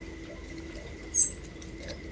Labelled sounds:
Song Thrush (Turdus philomelos)
- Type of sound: call, zic call
- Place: Località Poderone, Magliano in Toscana, Grosseto, Italy
- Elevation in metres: 130
- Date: 2010-10-21 19:00